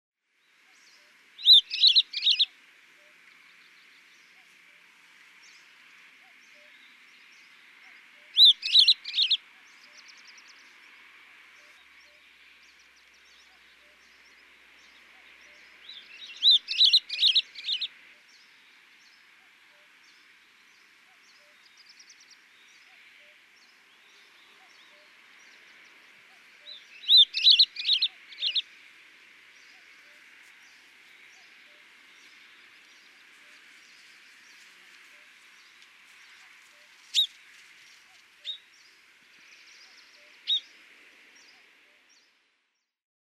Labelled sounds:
Streaked Rosefinch (Carpodacus rubicilloides)
- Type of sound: call, song
- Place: Beishan National Forest Park, Qinghai, China
- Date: 2019-07-06 09:00
- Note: Song, and call in flight towards the end